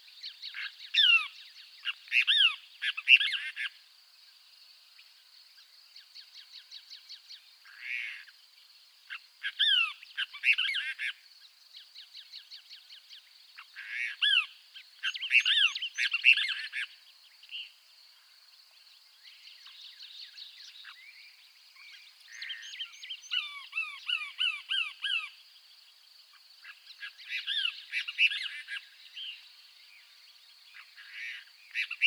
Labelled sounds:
Cassin's Kingbird (Tyrannus vociferans)
- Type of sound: dawn song